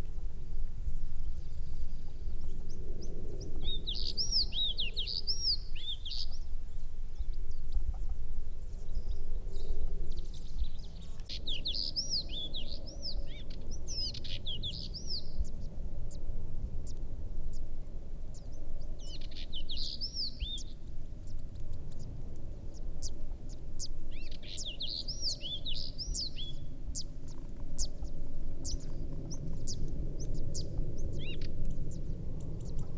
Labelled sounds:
European Stonechat (Saxicola rubicola)
- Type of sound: song